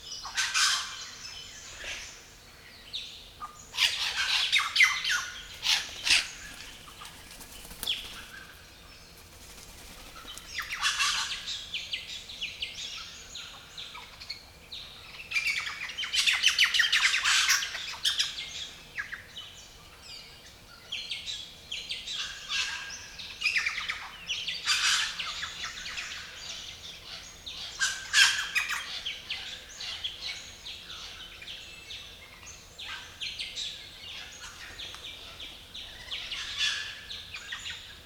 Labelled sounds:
Red Wattlebird (Anthochaera carunculata)
- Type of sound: call, song
- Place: Horsnell Gully, Adelaide Hills Council, South Australia, Australia
- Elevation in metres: 280
- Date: 2021-05-09 17:00